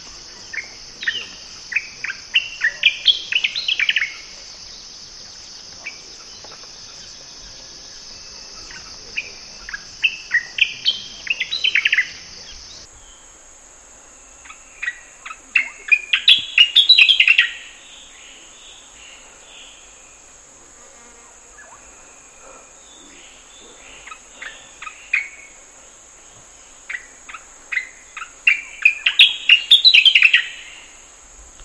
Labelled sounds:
Gray's Grasshopper Warbler (Helopsaltes fasciolatus)
- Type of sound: song
- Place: Weda, Central Halmahera, North Maluku, Indonesia
- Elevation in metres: 80
- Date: 2015-10-01 09:30